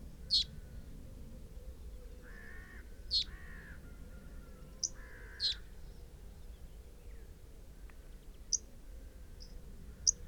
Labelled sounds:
Corn Bunting (Emberiza calandra)
- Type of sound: call